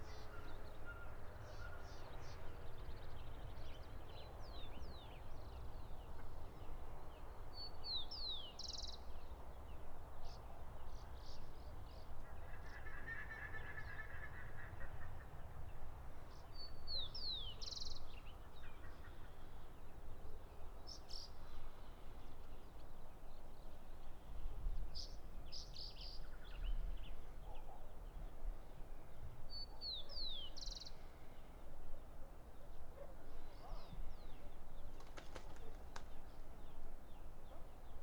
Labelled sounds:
Black-faced Ibis (Theristicus melanopis)